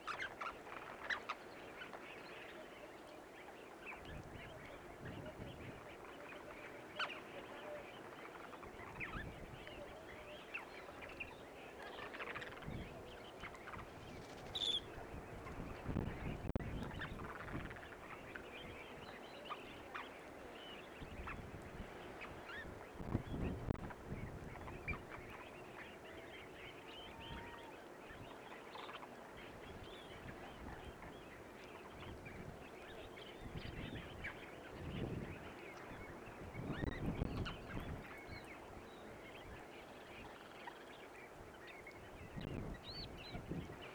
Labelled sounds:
Dunlin (Calidris alpina)